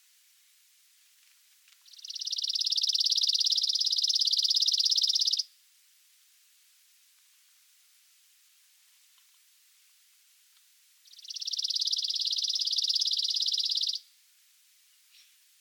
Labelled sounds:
Chipping Sparrow (Spizella passerina)
- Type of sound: song